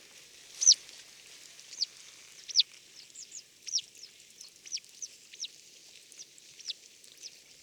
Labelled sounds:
Citrine Wagtail (Motacilla citreola)
- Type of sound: flight call
- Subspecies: citreola
- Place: Altanteel, Zereg, Khovd, Mongolia
- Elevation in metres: 1100
- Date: 2022-09-02 09:30